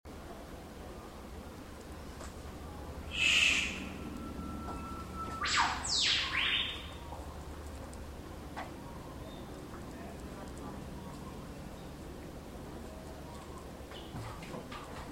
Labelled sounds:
Eastern Whipbird (Psophodes olivaceus)
- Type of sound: alarm call, call
- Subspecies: lateralis
- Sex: female, male
- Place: Cassowary House, Kuranda, Queensland, Australia
- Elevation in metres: 360
- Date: 2013-09-25 08:00
- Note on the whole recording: Duetting well by Cassowary House, also some alarm "chuk" notes